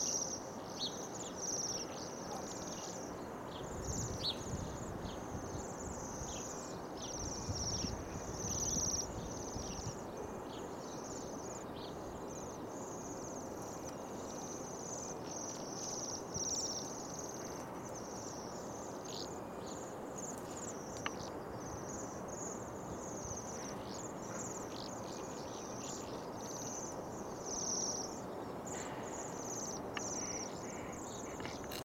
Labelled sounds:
Bohemian Waxwing (Bombycilla garrulus)
- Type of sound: call